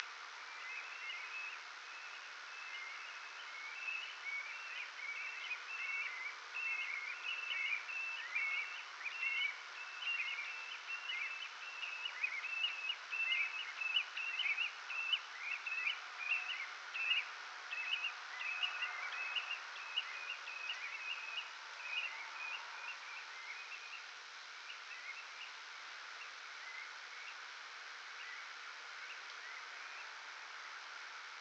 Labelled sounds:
Common Ringed Plover (Charadrius hiaticula)
- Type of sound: nocturnal flight call, flock
- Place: Bremerhaven, Bremen, Germany
- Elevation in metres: 10
- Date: 2022-08-25 03:00